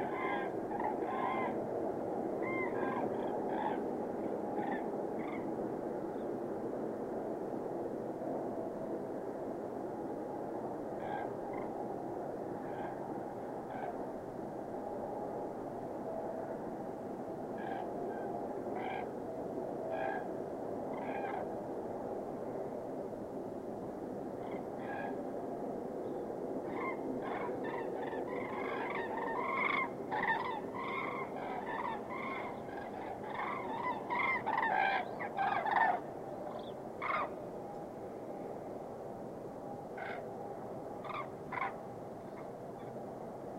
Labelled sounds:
Common Crane (Grus grus)
- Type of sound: flight call